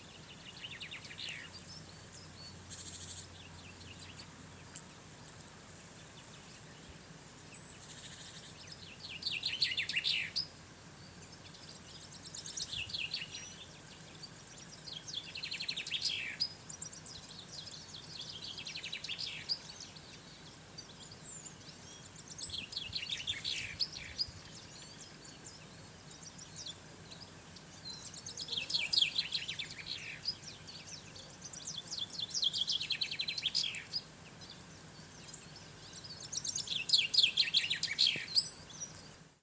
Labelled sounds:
Common Chaffinch (Fringilla coelebs)